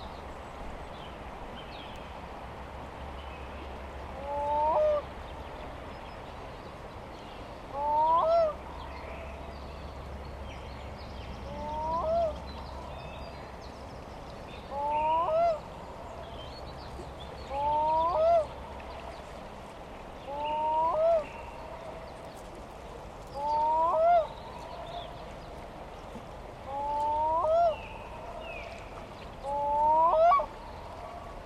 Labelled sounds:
Black-throated Loon (Gavia arctica)
- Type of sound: call, song
- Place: Tärnan, Uppland, Sweden
- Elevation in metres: 70
- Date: 2015-04-21 09:00
- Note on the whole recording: The Loon (Gavia arctica) goes into full call at 01:44 and then flies across view from right to left at 02:31. The original question was what the call at 00:02 is and it has now been identified as an Osprey (Pandion haliaetus). It is similar to the call in XC348476. Recorded near lake in area primarily covered by coniferous forests